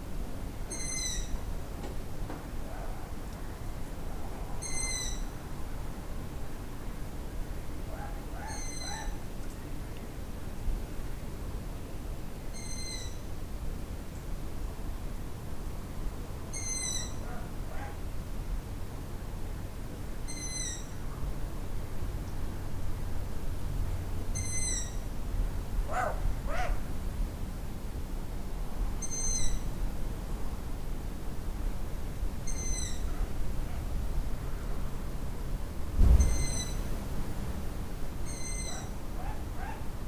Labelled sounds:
Long-eared Owl (Asio otus)